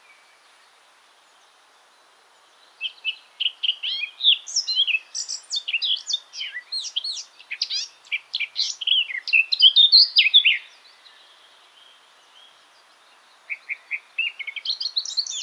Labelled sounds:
Eurasian Blackcap (Sylvia atricapilla)
- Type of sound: song